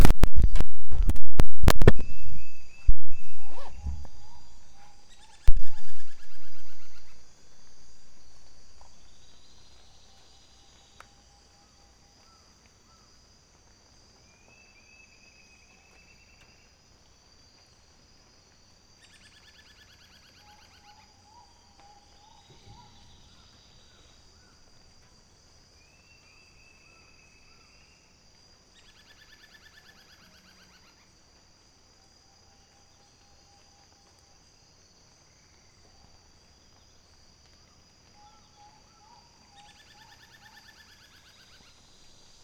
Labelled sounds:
Curve-billed Scythebill (Campylorhamphus procurvoides)
- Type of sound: song
- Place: Brazil
- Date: 2009-04-17